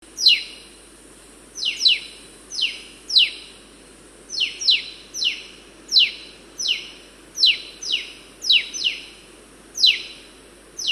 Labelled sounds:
Andaman Drongo (Dicrurus andamanensis)
- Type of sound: alarm calls?
- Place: Chiriya Tappu, South Andaman, India
- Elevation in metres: 20
- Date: 2006-12-15 12:30